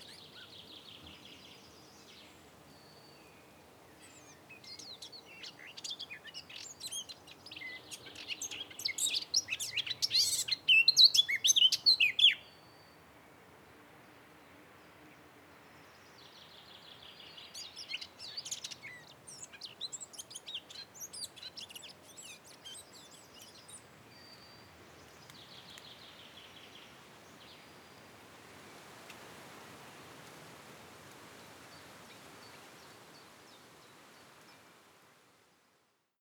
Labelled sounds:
Eurasian Blackcap (Sylvia atricapilla)